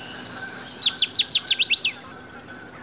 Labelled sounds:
Northern Waterthrush (Parkesia noveboracensis)
- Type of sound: song
- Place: Taylor Refuge, Cinnaminson, NJ, United States
- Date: 1998-05-04